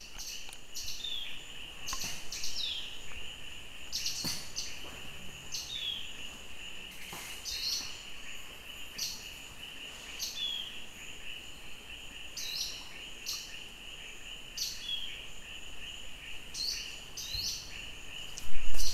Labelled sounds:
Black-throated Antbird (Myrmophylax atrothorax)
- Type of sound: call
- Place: Orellana, Ecuador
- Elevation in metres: 220
- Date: 2014-08-01 13:00
- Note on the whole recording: Swamp forest with Mauritia flexuosa